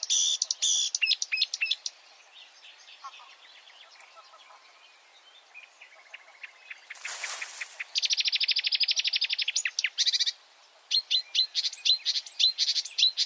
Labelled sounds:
Marsh Warbler (Acrocephalus palustris)
- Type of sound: song